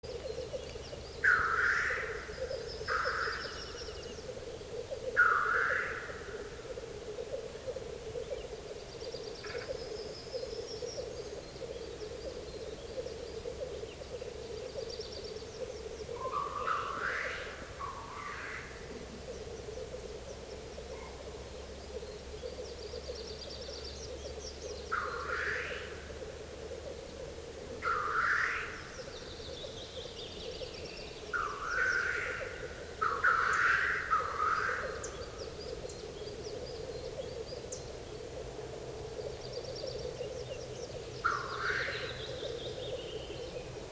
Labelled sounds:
Black Grouse (Lyrurus tetrix)
- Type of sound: song
- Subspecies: viridanus
- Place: Abzelilovskiy rayon, Respublika Bashkortostan, Russian Federation
- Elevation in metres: 500
- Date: 2016-05-06 03:00